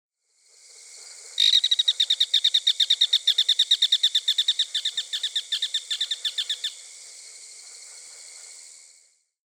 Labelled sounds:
Forest Kingfisher (Todiramphus macleayii)
- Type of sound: song
- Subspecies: incinctus
- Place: Julatten, Mareeba Shire, Queensland, Australia
- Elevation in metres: 460
- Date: 2020-01-15 18:00